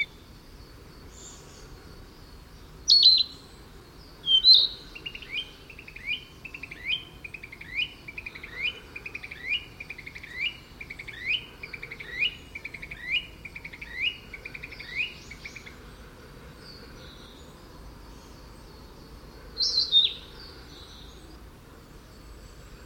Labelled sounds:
Narcissus Flycatcher (Ficedula narcissina)
- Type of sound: song